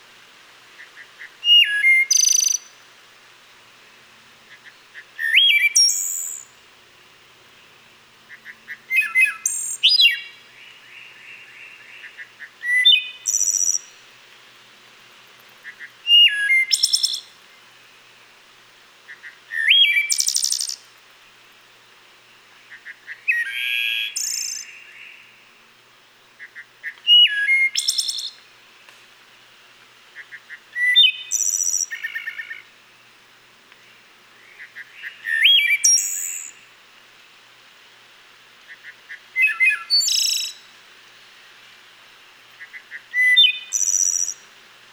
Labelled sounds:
Wood Thrush (Hylocichla mustelina)
- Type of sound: dawn song